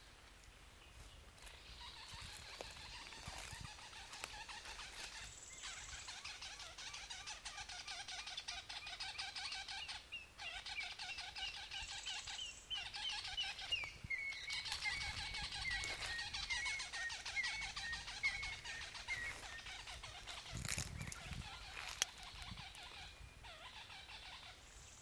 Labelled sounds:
Greater Honeyguide (Indicator indicator)
- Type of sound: call
- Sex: female
- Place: Parc National de la Comoé, northern area., Ivory Coast
- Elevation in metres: 260
- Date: 2016-05-02 07:00
- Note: Female guiding the recordist through the wooded savannah